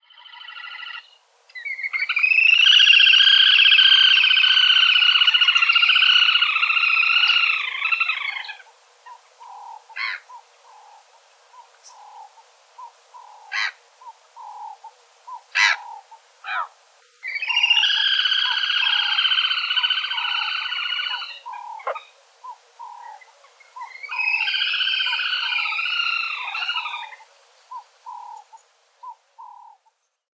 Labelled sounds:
Little Grebe (Tachybaptus ruficollis)
- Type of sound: call
- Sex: female, male
- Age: adult
- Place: City of Matlosana (near Klerksdorp), Southern DC, North West, South Africa
- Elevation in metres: 1300
- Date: 2021-06-03 15:30
- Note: Calling on river